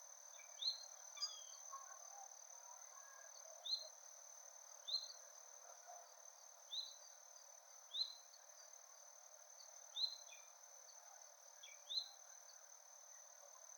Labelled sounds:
La Sagra's Flycatcher (Myiarchus sagrae)
- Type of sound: call